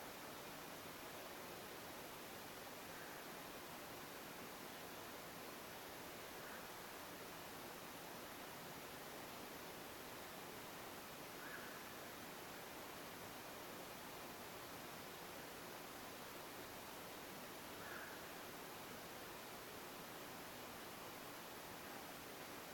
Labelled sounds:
Black-crowned Night Heron (Nycticorax nycticorax)
- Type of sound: nocturnal flight call
- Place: Valencia city, Comunidad Valenciana, Spain
- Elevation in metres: 10
- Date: 2020-04-18 02:37